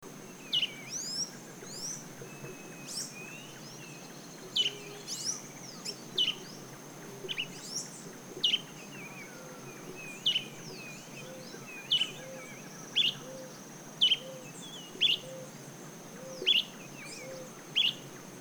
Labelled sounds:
Bran-colored Flycatcher (Myiophobus fasciatus)
- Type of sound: song
- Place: RPPN Estação Veracel, Porto Seguro, Bahia, Brazil
- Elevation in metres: 90
- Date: 2014-09-22 06:30
- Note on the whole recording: FCF01311 - Fonoteca Casa da Floresta